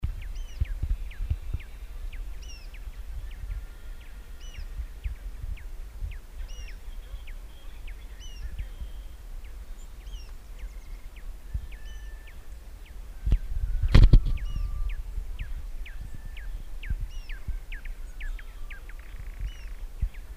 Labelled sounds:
White-chinned Thistletail (Asthenes fuliginosa)
- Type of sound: call
- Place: Filo Pamplona, Serrania de los Yariguies, Galan, Santander, 06º38’N, Colombia
- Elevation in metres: 3200
- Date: 2008-06-25 06:00